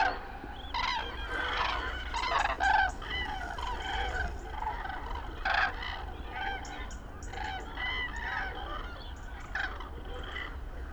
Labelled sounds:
Common Crane (Grus grus)
- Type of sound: flight call